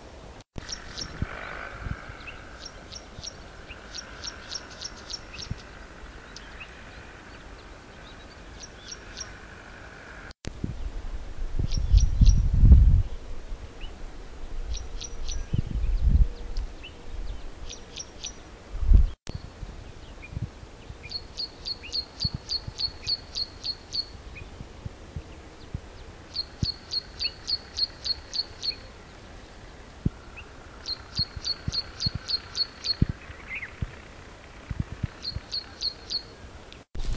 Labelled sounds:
Drakensberg Prinia (Prinia hypoxantha)
- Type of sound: call